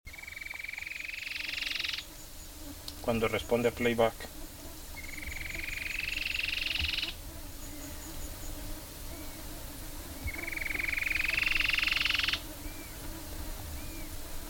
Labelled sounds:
Cherrie's Antwren (Myrmotherula cherriei)